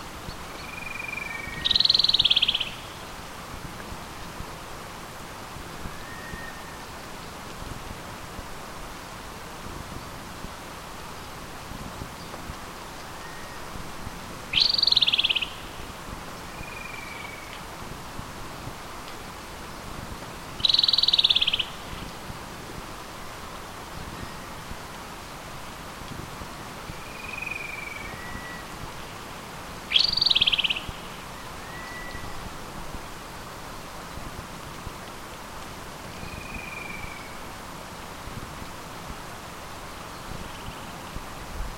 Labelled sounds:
White-winged Robin (Peneothello sigillata)